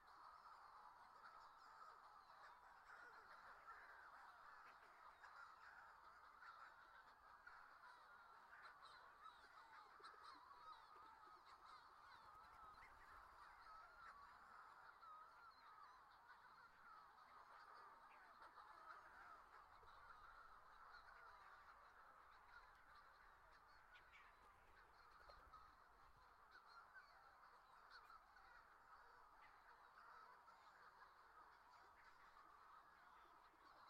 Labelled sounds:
Manx Shearwater (Puffinus puffinus)